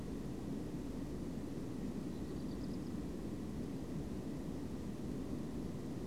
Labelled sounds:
Black Redstart (Phoenicurus ochruros)
- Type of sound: nocturnal flight call
- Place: Cimetière du Père Lachaise, France
- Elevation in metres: 90
- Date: 2024-03-19 02:41